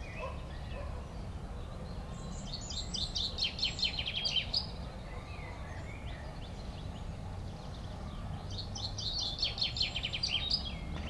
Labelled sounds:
Common Chaffinch (Fringilla coelebs)
- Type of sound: song